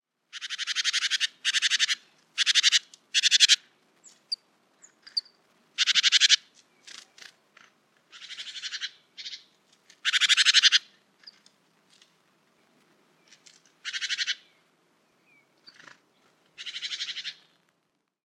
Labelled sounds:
Great Tit (Parus major)
- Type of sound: alarm call
- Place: Bäcksjön, Umeå, Västerbottens län, Sweden
- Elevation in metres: 70
- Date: 2024-03-08 08:00